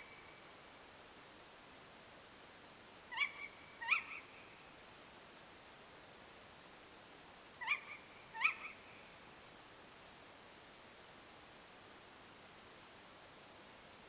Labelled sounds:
Tawny Owl (Strix aluco)